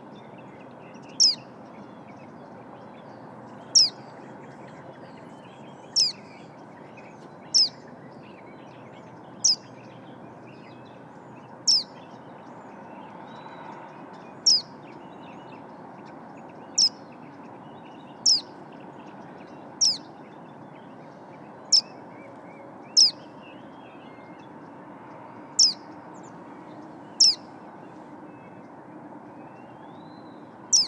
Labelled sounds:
Verdin (Auriparus flaviceps)
- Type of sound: call